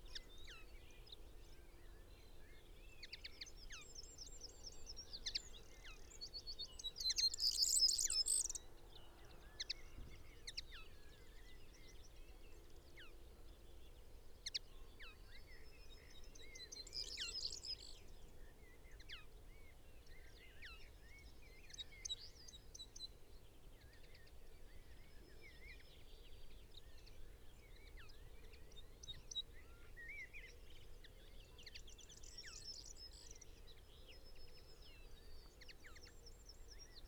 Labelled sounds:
Common Linnet (Linaria cannabina)